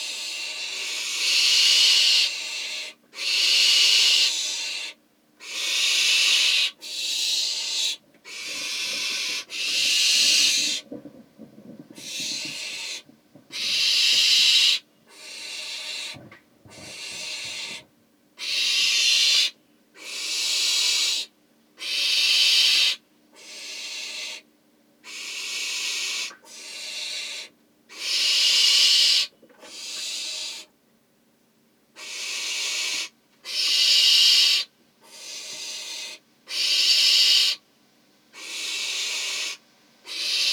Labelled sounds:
Western Barn Owl (Tyto alba)
- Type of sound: begging call